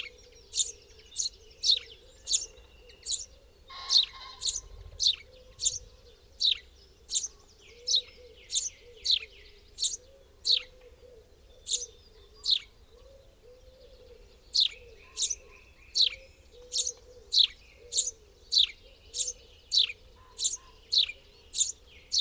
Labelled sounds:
Eurasian Tree Sparrow (Passer montanus)
- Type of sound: call